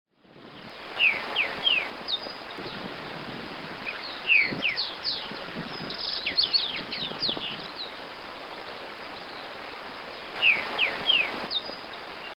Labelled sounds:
Green-winged Saltator (Saltator similis)
- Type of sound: call, song
- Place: Paiva Lake, Mariana MG, Brazil
- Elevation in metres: 730
- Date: 2008-01-19 2:40